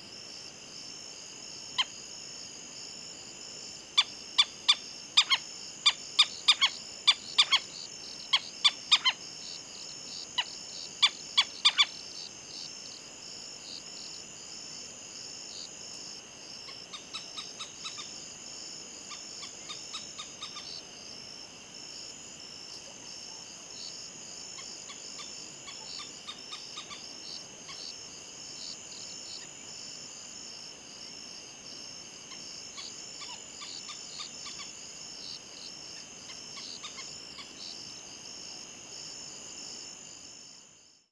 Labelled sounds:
Little Owl (Athene noctua)
- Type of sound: call